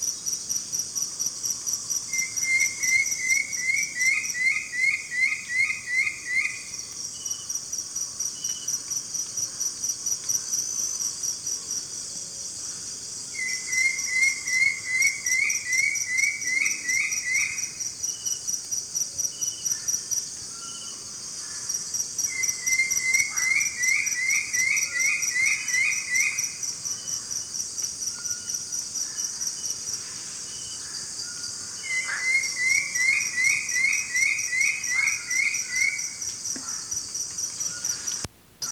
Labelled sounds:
Fulvous Antshrike (Frederickena fulva)
- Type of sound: song